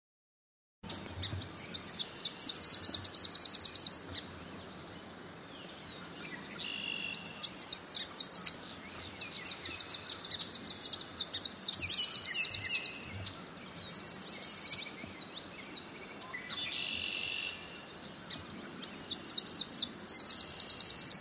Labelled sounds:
Tennessee Warbler (Leiothlypis peregrina)
- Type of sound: song
- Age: adult
- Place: Watts Flats Wildlife Management Area (near Niobe), Chautauqua County, New York, United States
- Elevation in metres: 440
- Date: 2022-05-15 06:30
- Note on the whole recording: Old RR right-of-way trail With expansive shrub swamp on both sides 54° Clear skies, Some Fog. Wind Calm High pass Filter used @ 250 hZ. Normalized to -3dB